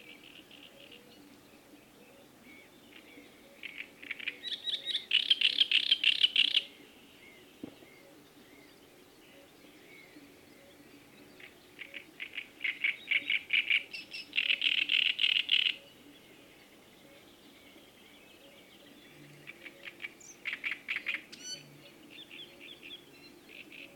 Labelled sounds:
Great Reed Warbler (Acrocephalus arundinaceus)
- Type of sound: song